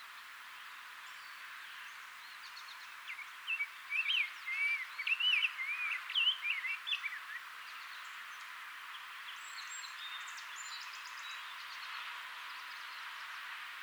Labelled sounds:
Rose-breasted Grosbeak (Pheucticus ludovicianus)
- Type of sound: song